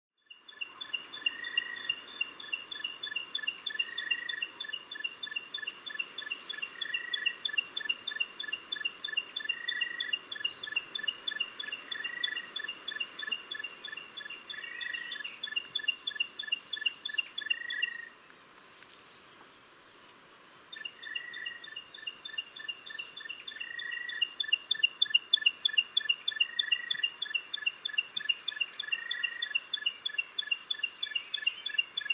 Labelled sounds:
Stierling's Wren-Warbler (Calamonastes stierlingi)
- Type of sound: song
- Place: Mkhuze Game Reserve, Kwazulu-Natal, South Africa
- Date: 2014-11-03 12:00
- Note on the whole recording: ID certainty 60%